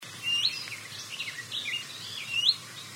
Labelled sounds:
Willow Warbler (Phylloscopus trochilus)
- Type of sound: call
- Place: Friesche Veen, Groningen, Netherlands
- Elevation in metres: 0
- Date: 2011-06-15 11:00